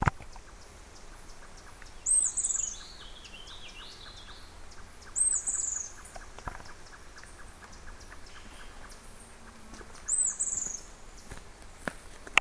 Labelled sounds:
Ashy-headed Tyrannulet (Phyllomyias cinereiceps)
- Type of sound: song
- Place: Ecuador Cabañas San Isidro, Cosanga, Napo, Ecuador
- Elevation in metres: 2000
- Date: 2010-09-17 08:40